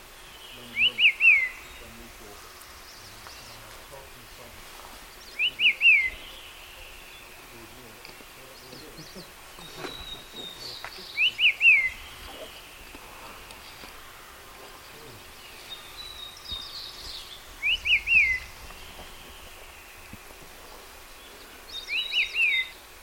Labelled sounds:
Elliot's Laughingthrush (Trochalopteron elliotii)
- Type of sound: song
- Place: Beishan National Forest Park, Haidong, Qinghai, China
- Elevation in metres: 3200
- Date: 2014-07-01 08:00